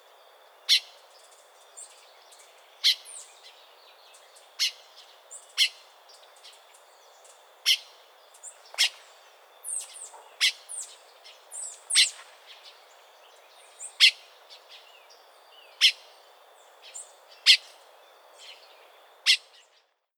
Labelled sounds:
Flame-rumped Tanager (Ramphocelus flammigerus)
- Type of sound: call
- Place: Santuario de Flora y Fauna Otún-Quimbaya, Pereira, Risaralda, Colombia
- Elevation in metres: 1700
- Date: 2018-11-13 17:30